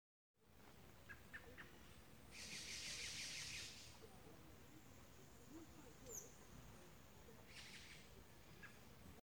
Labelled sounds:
Black-throated Jay (Cyanolyca pumilo)
- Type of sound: call
- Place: San Martín Chili Verde, San Martín Sacatepéquez, Quetzaltenango, Guatemala
- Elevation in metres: 2800
- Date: 2018-08-27 07:00